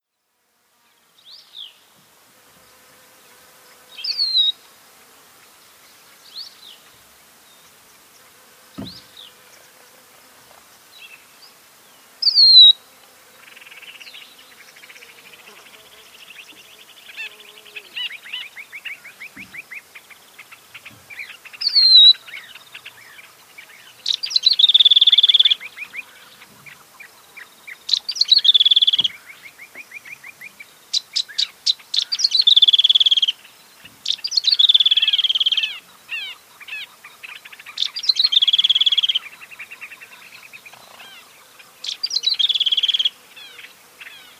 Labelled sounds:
Streaked Scrub Warbler (Scotocerca inquieta)
- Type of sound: call, song
- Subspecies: striata
- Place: Hormozgan Province, Iran
- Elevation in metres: 1900
- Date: 2019-04-29 10:30